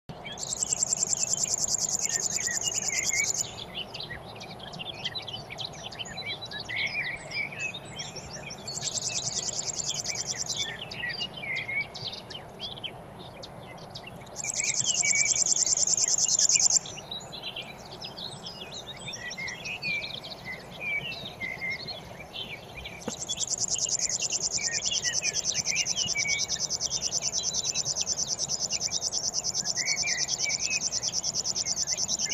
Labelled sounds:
River Warbler (Locustella fluviatilis)
- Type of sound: song
- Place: Dahme-Spreewald (near Spreenhagen), Brandenburg, Germany
- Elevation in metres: 40
- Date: 2015-06-16 03:55